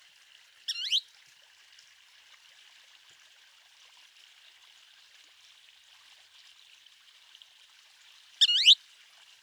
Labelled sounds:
Thick-billed Kingbird (Tyrannus crassirostris)
- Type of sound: call
- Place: San Augustin Etla, camino al bosque, Mexico
- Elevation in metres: 1900
- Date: 2021-02-03 12:00